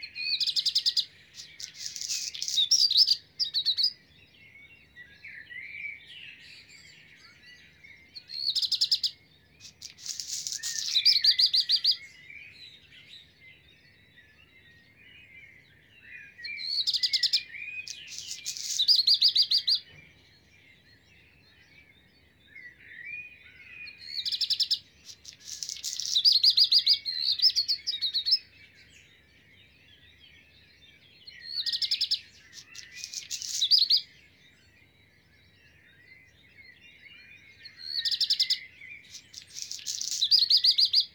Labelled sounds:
Black Redstart (Phoenicurus ochruros)
- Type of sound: song